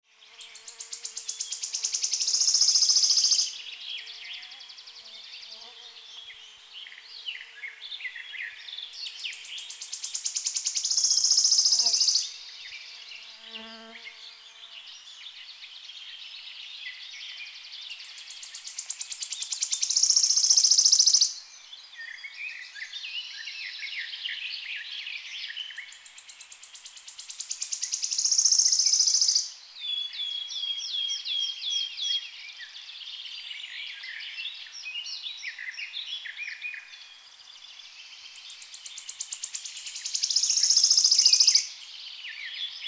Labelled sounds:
Wood Warbler (Phylloscopus sibilatrix)
- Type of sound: song
- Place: Hornborgasjön, Västra Götalands län, Sweden
- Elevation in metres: 120
- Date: 1965-05-30 00:00